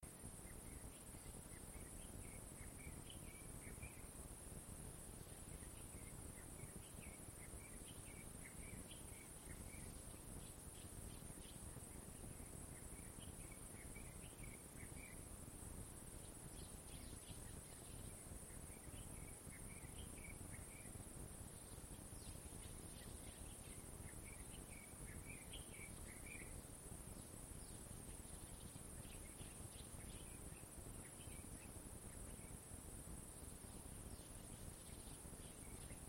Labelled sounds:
White-browed Robin-Chat (Cossypha heuglini)
- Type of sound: song
- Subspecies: intercedens
- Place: Ol Pajeta Conservancy, Laikipia, Kenya
- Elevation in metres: 1800
- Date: 2015-05-01 15:30